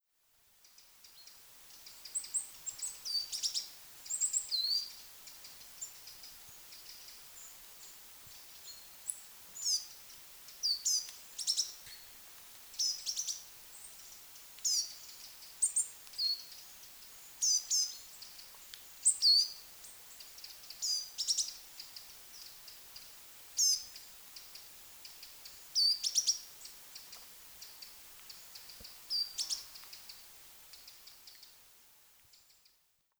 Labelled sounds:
Coal Tit (Periparus ater)
- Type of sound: call
- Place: Montagna dei Fiori, TE, Italy
- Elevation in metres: 1100
- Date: 2017-10-15 10:30